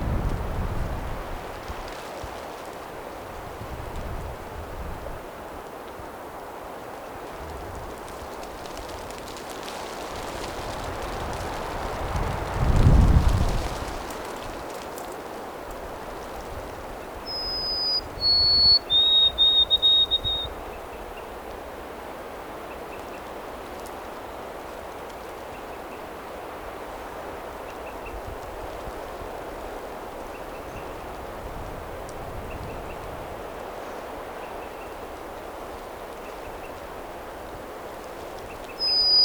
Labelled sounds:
White-throated Sparrow (Zonotrichia albicollis)
- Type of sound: song